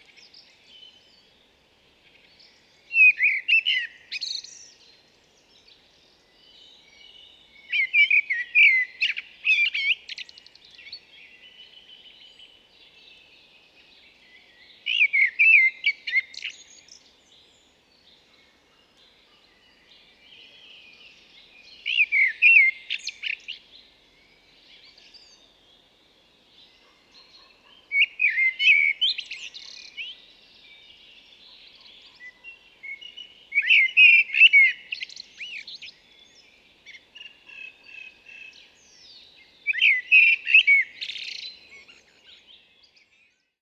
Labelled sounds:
Common Blackbird (Turdus merula)
- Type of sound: song